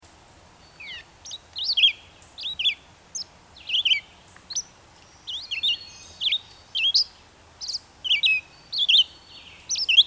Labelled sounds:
Red-eyed Vireo (Vireo olivaceus)
- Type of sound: song
- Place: Hubbard Brook Experimental Forest, Grafton Co., New Hampshire, United States
- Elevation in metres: 850
- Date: 2010-05-31 09:00
- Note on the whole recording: natural vocalization. Song from a somewhat excited bird, tending towards complex song for this species? From the bird in the canopy of dense hardwood forest in a fairly deep valley